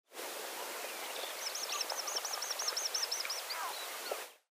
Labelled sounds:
Little Stint (Calidris minuta)
- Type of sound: call
- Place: Barr al Hikman, Oman
- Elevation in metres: 0
- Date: 2012-11-24 14:20
- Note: Territorial calls